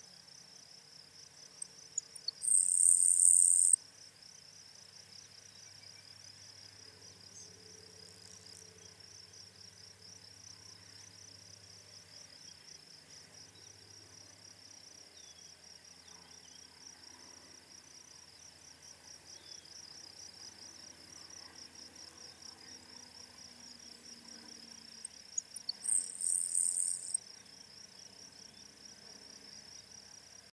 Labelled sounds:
Grasshopper Sparrow (Ammodramus savannarum)
- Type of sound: song